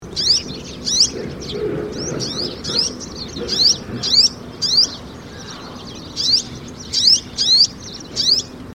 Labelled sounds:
Purple Sunbird (Cinnyris asiaticus)
- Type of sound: call
- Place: Al Batinah North Governorate, Oman
- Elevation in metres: 10
- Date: 2018-11-10 08:00